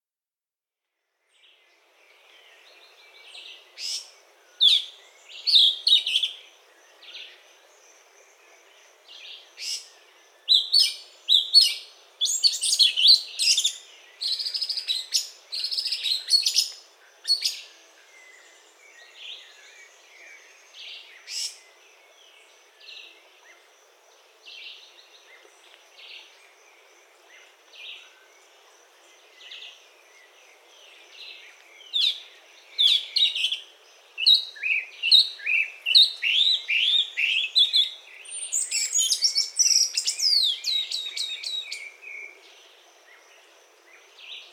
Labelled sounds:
Yellow-legged Thrush (Turdus flavipes)
- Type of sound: song
- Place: Parque Natural Augusto Rushi, São José dos Campos, SP, Brazil
- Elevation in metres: 750
- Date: 2011-10-02 07:00